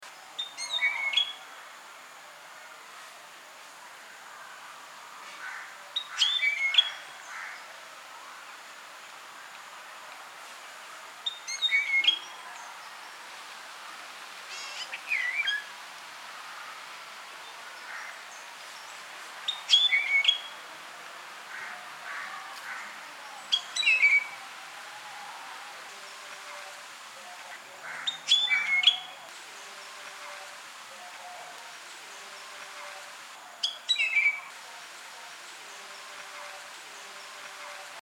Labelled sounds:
Black-bellied Starling (Notopholia corusca)
- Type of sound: song
- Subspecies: vaughani
- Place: Wete, North Pemba Region, Tanzania
- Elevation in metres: 10
- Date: 2017-10-20 17:20